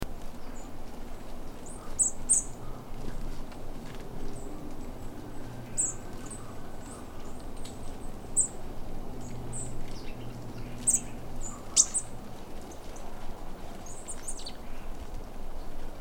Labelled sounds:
Chestnut-backed Chickadee (Poecile rufescens)
- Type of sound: call
- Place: Hovey Rd, Central Saanich, Vancouver Island, BC, Canada
- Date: 2013-01-26 12:58